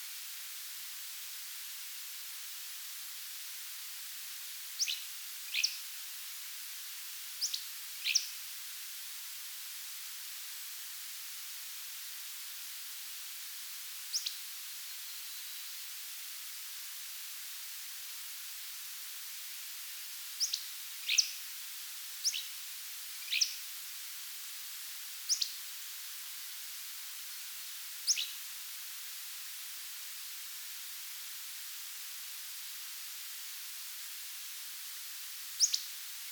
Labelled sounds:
Hammond's Flycatcher (Empidonax hammondii)
- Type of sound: song
- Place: Bear Springs, Wasco County, Oregon, United States
- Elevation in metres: 950
- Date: 2020-06-11 12:57